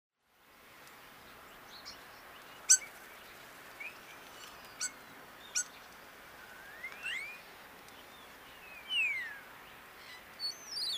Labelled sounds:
Common Starling (Sturnus vulgaris)
- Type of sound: call, song
- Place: Cape Canaveral, Brevard County, Florida, United States
- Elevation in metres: 0
- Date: 2018-03-25 08:44
- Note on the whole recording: perched on a roof